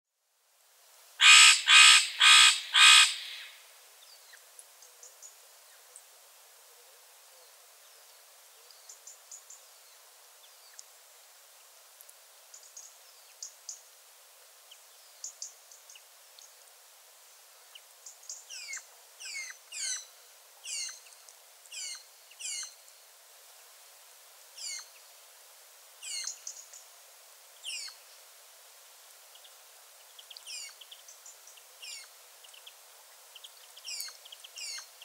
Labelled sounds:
Spotted Nutcracker (Nucifraga caryocatactes)
- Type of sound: call
- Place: Lümanda vald, Saaremaa, Estonia
- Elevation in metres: 0
- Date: 2017-10-01 18:54
- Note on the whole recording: Not sure but it sounds possible that the 'Magpie' calls starting at 0:19 are also Nutcracker. Recorded from webcam Beaver (Kobras), Lümanda vald, Saaremaa, Estonia